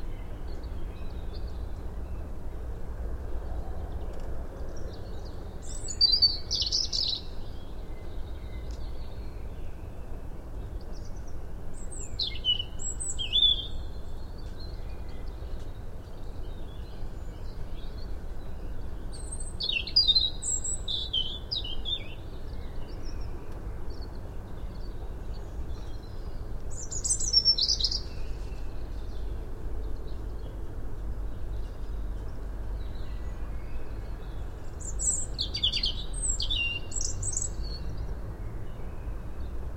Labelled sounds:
European Robin (Erithacus rubecula)
- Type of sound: song